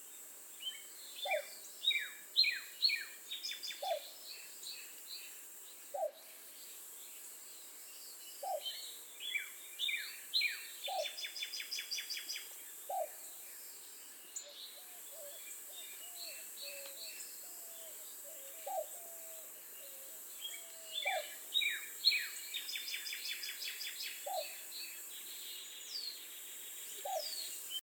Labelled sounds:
Russet-crowned Motmot (Momotus mexicanus)
- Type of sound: call